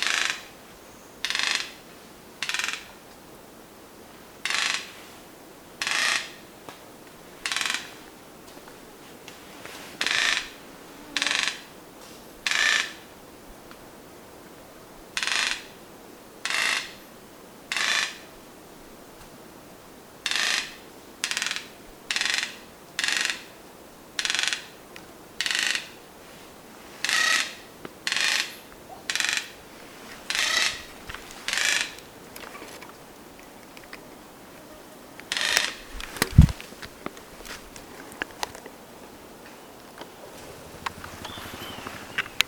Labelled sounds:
Black-billed Mountain Toucan (Andigena nigrirostris)
- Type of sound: song